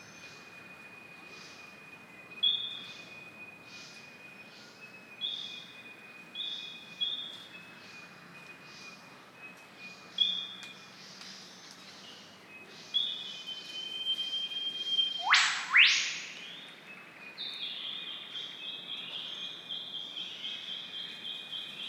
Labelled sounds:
Eastern Whipbird (Psophodes olivaceus)
- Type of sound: song